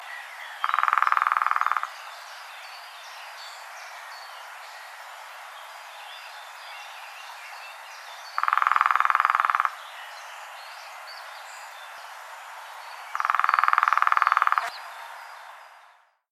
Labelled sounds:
Lesser Spotted Woodpecker (Dryobates minor)
- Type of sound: drumming
- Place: Gampelen, Erlach District, Canton of Bern, Switzerland
- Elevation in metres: 460
- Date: 2014-03-18 11:00
- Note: same bird as XC170181